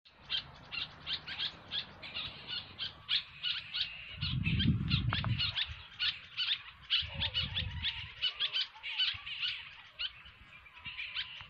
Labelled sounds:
Dark-capped Bulbul (Pycnonotus tricolor)
- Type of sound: alarm call
- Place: Mandegee farm, oloitoktok, Kenya
- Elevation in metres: 1500
- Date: 2020-10-03 18:23